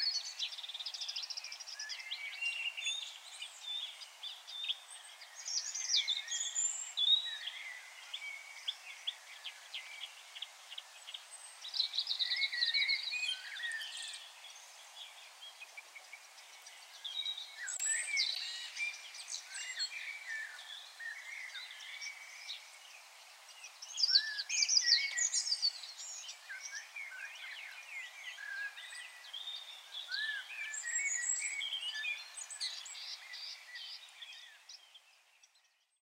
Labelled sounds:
Common Blackbird (Turdus merula)
- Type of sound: song